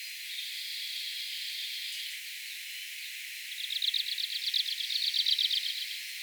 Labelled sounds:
Arctic Warbler (Phylloscopus borealis)
- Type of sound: song
- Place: Rechka Mishiha village at Baikal Ringing Station, Tankhoy, Irkutsk, Russian Federation
- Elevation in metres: 461
- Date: 2018-05-30 04:26